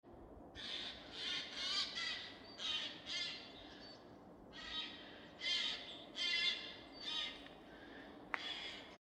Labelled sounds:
Eurasian Jay (Garrulus glandarius)
- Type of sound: alarm call, call
- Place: Gmina Pszczyna (near Pszczyna), pszczyński, śląskie, Poland
- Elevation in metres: 260
- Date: 2016-01-14 09:30